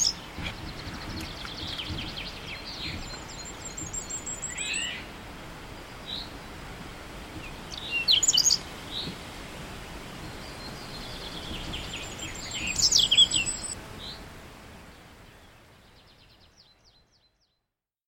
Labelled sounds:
Whinchat (Saxicola rubetra)
- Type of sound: song